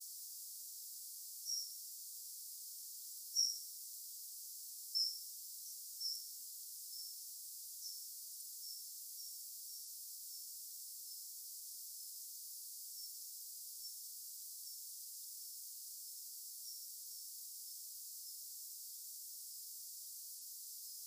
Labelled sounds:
Common Kingfisher (Alcedo atthis)
- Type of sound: flight call
- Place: Siebentischwald, Augsburg, Bavarian Swabia, Bavaria, Germany
- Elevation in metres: 500
- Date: 2014-07-24 13:00
- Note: in mixed forest near a little creek - sound was trapped - ID belongs to XC188954 ,955, 956, 957,958